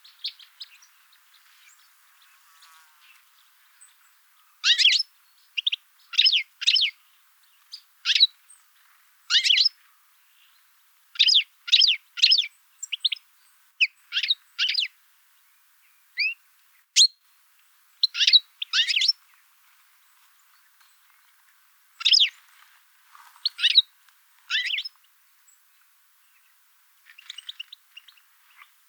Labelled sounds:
European Goldfinch (Carduelis carduelis)
- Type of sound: song